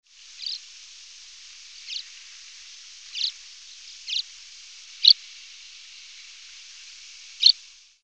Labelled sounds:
Chilean Swallow (Tachycineta leucopyga)
- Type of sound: call
- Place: PN Lago Puelo, Chubut, Argentina